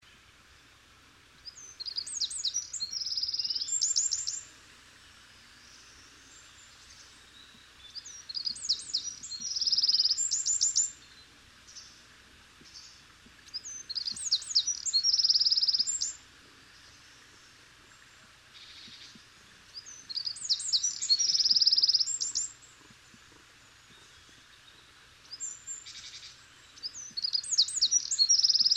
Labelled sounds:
Eurasian Wren (Troglodytes troglodytes)
- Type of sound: song
- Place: Navàs, El Bages, Catalunya, Spain
- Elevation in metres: 550
- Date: 2022-03-13 10:30